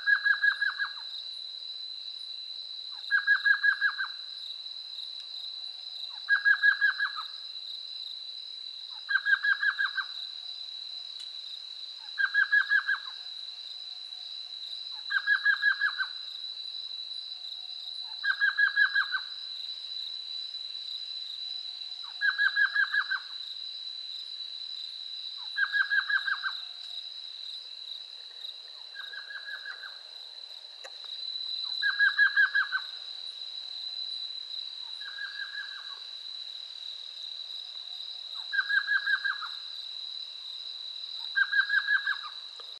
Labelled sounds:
Elf Owl (Micrathene whitneyi)